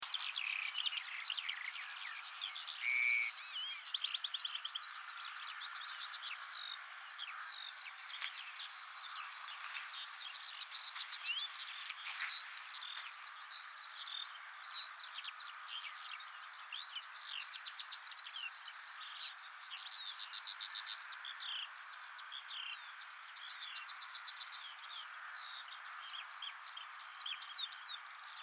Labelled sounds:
Yellowhammer (Emberiza citrinella)
- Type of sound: song
- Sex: male
- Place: Gmina Szreńsk (near Przychód), Mława County, Masovian Voivodeship, Poland
- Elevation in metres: 110
- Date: 2014-04-11 11:00
- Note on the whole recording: Same bird XC174228